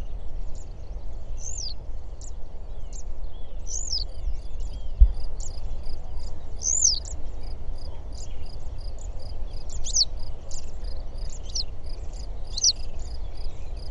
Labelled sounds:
Western Yellow Wagtail (Motacilla flava)